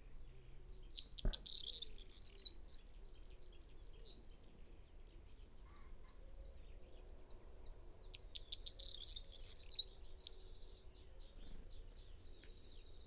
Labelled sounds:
Corn Bunting (Emberiza calandra)
- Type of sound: song